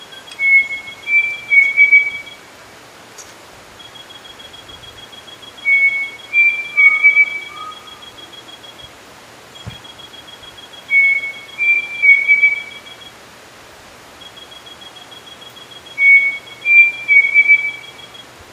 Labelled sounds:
Pavonine Cuckoo (Dromococcyx pavoninus)
- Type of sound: song
- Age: adult
- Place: Goiânia, Goiás, Fazenda Lageado, Brazil
- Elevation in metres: 900
- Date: 2021-07-08 6:26